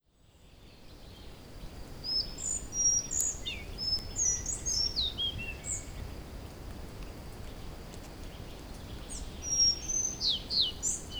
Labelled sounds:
Collared Flycatcher (Ficedula albicollis)
- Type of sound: call, song
- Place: Naturpark Stromberg-Heuchelberg, Baden-Württemberg, Germany
- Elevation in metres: 280
- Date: 2017-05-13 12:48
- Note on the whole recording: Edge of deciduous forest, close to fruit orchard. Probably same bird as XC394122